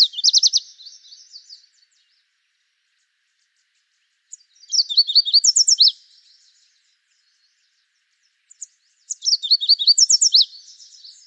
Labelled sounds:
American Yellow Warbler (Setophaga aestiva)